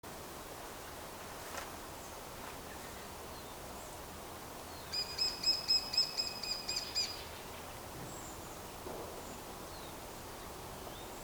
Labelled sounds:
Lesser Spotted Woodpecker (Dryobates minor)
- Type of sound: call
- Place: Viktoriya, gorod Cheboksary, Chuvashia, Russian Federation
- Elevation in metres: 120
- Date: 2016-10-21 10:00